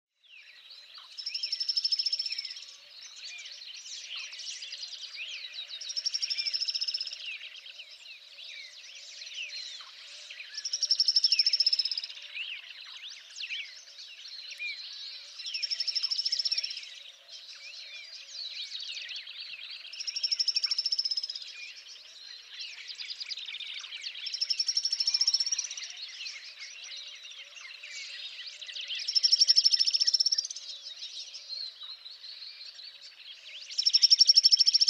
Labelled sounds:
Stripe-crowned Spinetail (Cranioleuca pyrrhophia)
- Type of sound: song
- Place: North-east of La Para, Mar Chiquita, Córdoba, Argentina
- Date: 2013-10-29 06:00